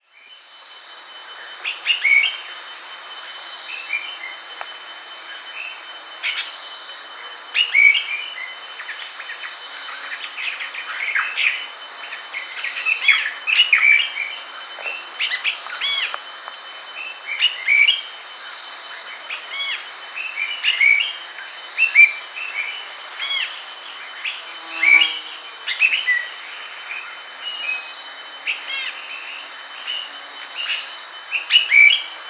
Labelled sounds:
Ashy Bulbul (Hemixos flavala)
- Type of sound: song
- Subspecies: flavala
- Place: Back to Nature Eco Resort - Pokhara, Kaski, Gandaki Province, Nepal
- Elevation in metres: 1000
- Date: 2023-10-31 16:12